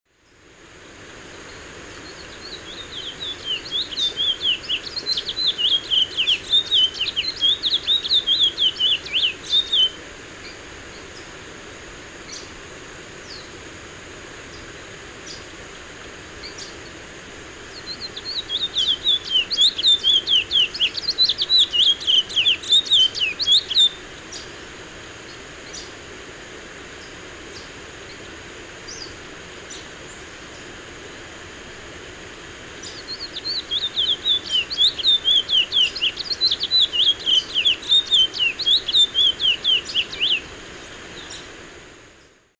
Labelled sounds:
Chestnut-bellied Seed Finch (Sporophila angolensis)
- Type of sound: song
- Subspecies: torrida
- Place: Napo: Archidona, Ecuador
- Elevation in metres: 600